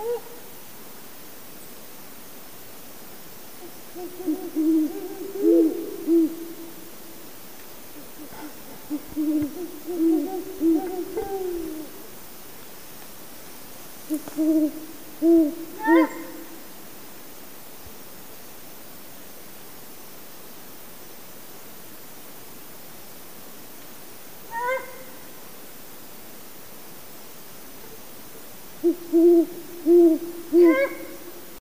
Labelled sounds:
Great Horned Owl (Bubo virginianus)